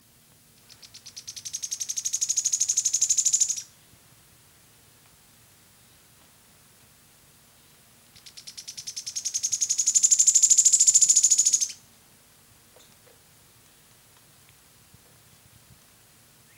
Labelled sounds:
Sharp-tailed Streamcreeper (Lochmias nematura)
- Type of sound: song
- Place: Serra da Graciosa, Paraná, Brazil
- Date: 2004-08-11 08:30
- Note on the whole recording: ID certainty 100%. (Archiv. tape 335 side A track 19 seq. A)